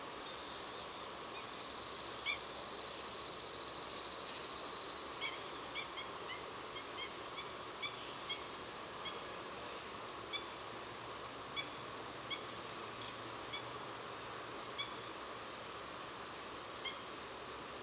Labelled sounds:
Black-winged Stilt (Himantopus himantopus)
- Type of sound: nocturnal flight call
- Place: Premià de Mar, Spain
- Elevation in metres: 0
- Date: 2021-05-28 00:30